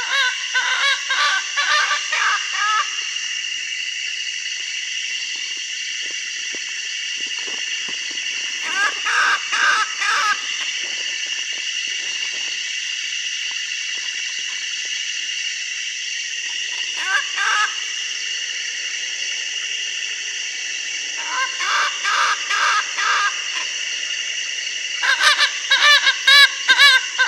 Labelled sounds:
Spot-breasted Ibis (Bostrychia rara)
- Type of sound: call